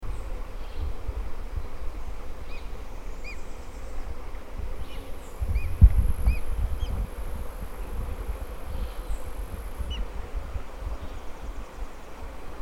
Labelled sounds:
Black-and-white Hawk-Eagle (Spizaetus melanoleucus)
- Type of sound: call
- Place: Forestal Belga (Cruce Caballero), San Pedro, Misiones, Argentina
- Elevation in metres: 420
- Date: 2019-10-15 13:00
- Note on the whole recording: Aves Argentinas/AOP (Informe Aves Forestal Belga: especie 08). BLL526/12. Vocalización más baja, la mas alta/dulce corresponde a Ictinia plumbuea que lo molesta en vuelo. Corroborado con Manuel Encabo y Facundo Barbar que oyeron la grabación